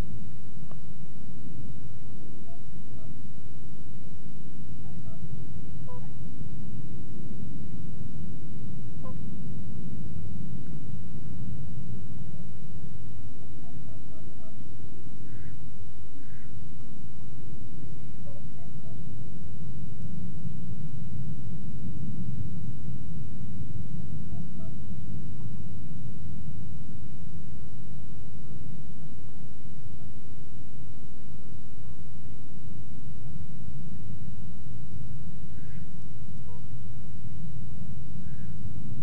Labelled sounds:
Whooper Swan (Cygnus cygnus)
- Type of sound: nocturnal flight call